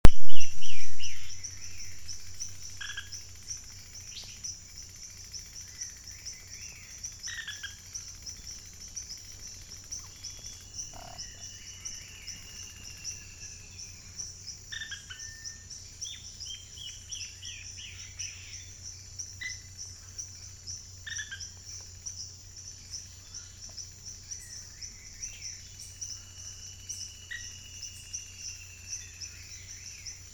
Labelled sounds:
Flammulated Bamboo Tyrant (Hemitriccus flammulatus)
- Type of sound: song
- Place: Peru
- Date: 2008-08-11